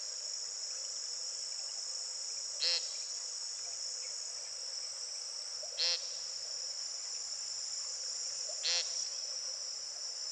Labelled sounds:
American Woodcock (Scolopax minor)
- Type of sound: song